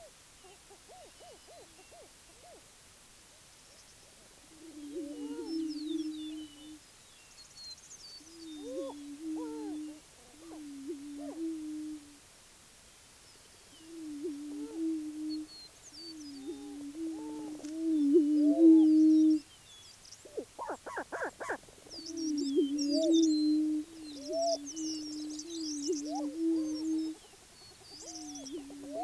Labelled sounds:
Greater Prairie Chicken (Tympanuchus cupido)
- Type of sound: song